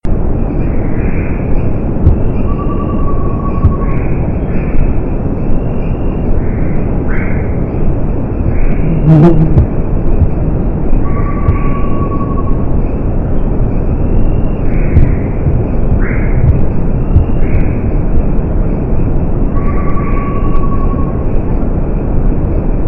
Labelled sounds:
Amazonian Pygmy Owl (Glaucidium hardyi)
- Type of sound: song
- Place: Roura, Montagne des Chevaux, French Guiana
- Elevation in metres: 110
- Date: 2018-02-14 19:30